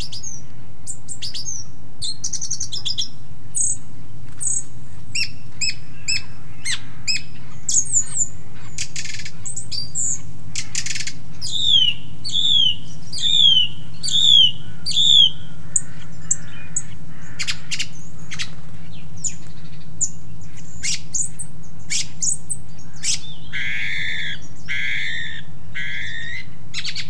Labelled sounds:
Song Thrush (Turdus philomelos)